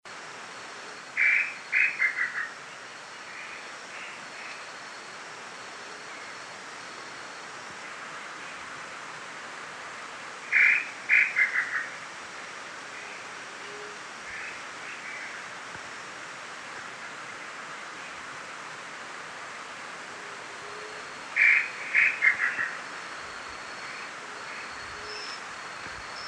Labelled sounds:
Tataupa Tinamou (Crypturellus tataupa)
- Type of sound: song
- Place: Achira, Samaipata, Santa Cruz, Bolivia
- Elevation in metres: 1570
- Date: 2021-02-18 15:00
- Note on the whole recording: DCB 820-13